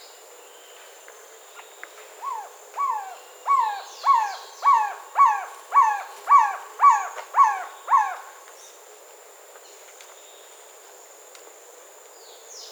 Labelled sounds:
Choco Trogon (Trogon comptus)
- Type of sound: song
- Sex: male
- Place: Rio Silanche Bird Sanctuary, Puerto Quito, Pichincha, Ecuador
- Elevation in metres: 400
- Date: 2023-09-29 08:30